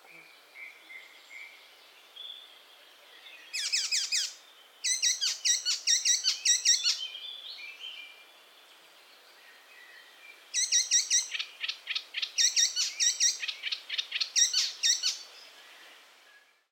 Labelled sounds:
Icterine Warbler (Hippolais icterina)
- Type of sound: song